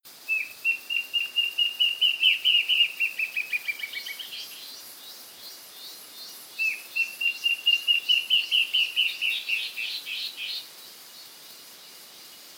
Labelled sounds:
Rondonia Warbling Antbird (Hypocnemis ochrogyna)
- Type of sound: song
- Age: adult
- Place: Sinop, Mato Grosso, Estrada Clotilde, Brazil
- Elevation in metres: 380
- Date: 2022-09-17 10:13
- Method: in the hand